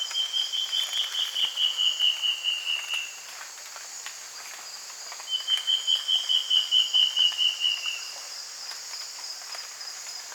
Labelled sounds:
Black-faced Antbird (Myrmoborus myotherinus)
- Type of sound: call